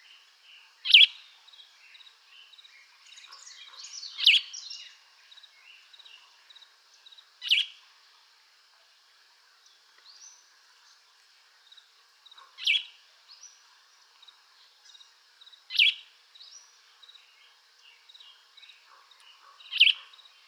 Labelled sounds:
Plumbeous Vireo (Vireo plumbeus)
- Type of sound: song